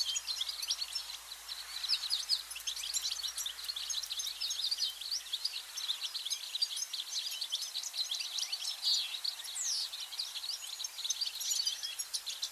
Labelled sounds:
European Goldfinch (Carduelis carduelis)